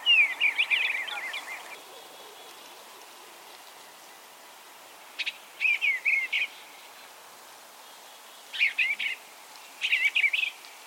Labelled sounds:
Eastern Bluebird (Sialia sialis)
- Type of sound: song